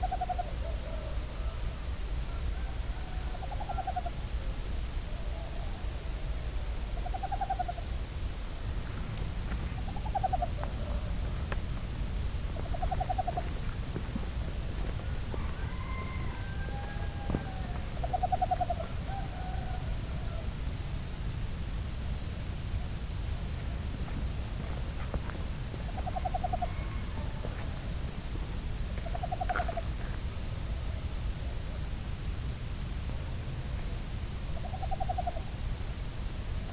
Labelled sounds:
Tropical Screech Owl (Megascops choliba)
- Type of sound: song